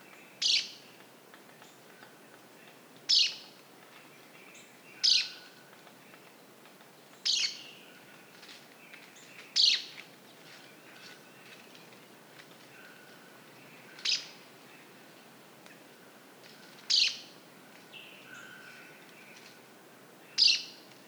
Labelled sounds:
Black-capped Foliage-gleaner (Philydor atricapillus)
- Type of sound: call